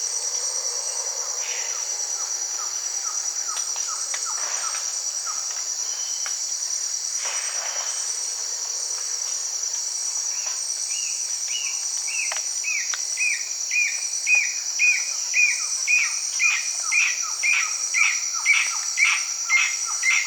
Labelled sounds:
Brown Nunlet (Nonnula brunnea)
- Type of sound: song